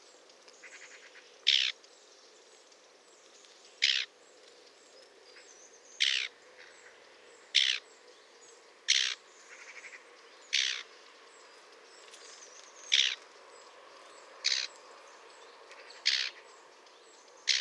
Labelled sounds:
Eurasian Reed Warbler (Acrocephalus scirpaceus)